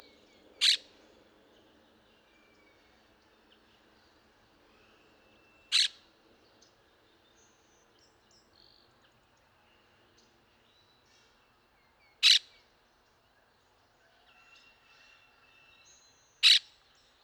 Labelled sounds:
Monk Parakeet (Myiopsitta monachus)
- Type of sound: call
- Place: Iztapalapa (near Ciudad de México), Ciudad de México, Mexico
- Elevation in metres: 2200
- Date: 2021-03-23 08:00